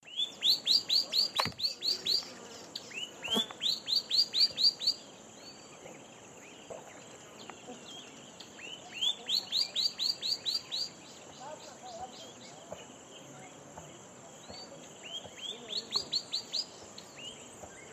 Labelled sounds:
Red-faced Cisticola (Cisticola erythrops)
- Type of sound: call
- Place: Choma, Southern Province, Zambia
- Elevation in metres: 1400
- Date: 2016-12-14 08:30
- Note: Bird seen calling from grasslands beside a wooded drainage line in summer